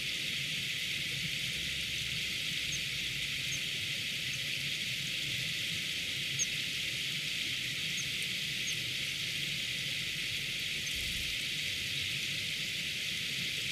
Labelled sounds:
White-throated Dipper (Cinclus cinclus)